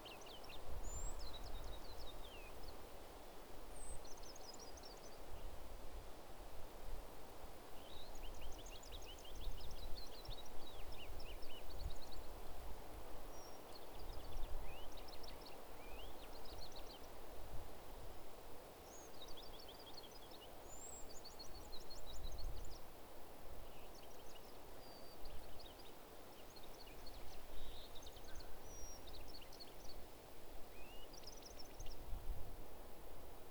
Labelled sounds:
Bachman's Sparrow (Peucaea aestivalis)
- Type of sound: song